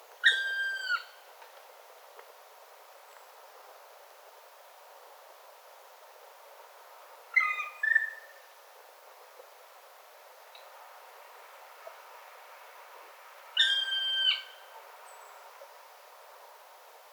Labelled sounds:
Black Woodpecker (Dryocopus martius)
- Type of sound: call
- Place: Görlitz (near Rietschen), Dresden, Sachsen, Germany
- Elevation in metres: 150
- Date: 2017-08-05 14:00